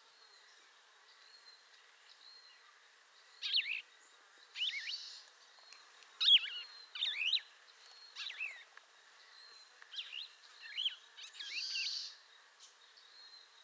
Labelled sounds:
Plumbeous Vireo (Vireo plumbeus)
- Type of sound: song